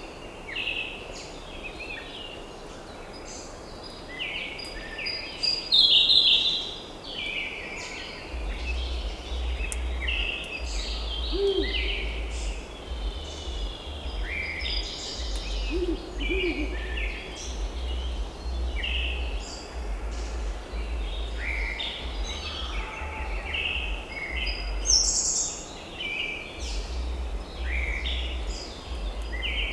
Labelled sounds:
Ural Owl (Strix uralensis)